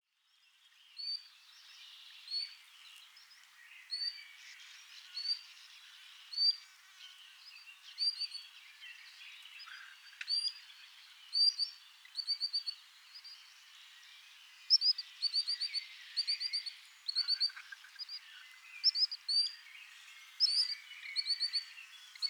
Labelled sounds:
Common Sandpiper (Actitis hypoleucos)
- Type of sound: alarm call, begging call, call, song
- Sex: female, male
- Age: adult, juvenile
- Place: Gemeinde Enns (near Enns), Linz-Land District, Upper Austria, Austria
- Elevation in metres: 240
- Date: 2023-06-24 19:00
- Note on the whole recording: follow-up to XC884373 situation of a family with 1-2 day old chicks from up close (5-10m), the latter showing a range of different calls; the birds dont notice me, but surely the fishermen in the background (but are used to them); a feeding Common Kestrel Falco tinnunculus male enters the scene at 4:39 and perches on a closeby tree to catch abundant Common Voles Microtus arvalis, getting cursed at by adults; nonetheless will he predate all the chicks the next day filtered for noise below 1 kHz